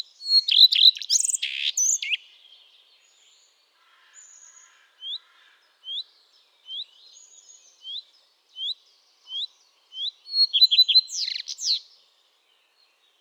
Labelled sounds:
Common Redstart (Phoenicurus phoenicurus)
- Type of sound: song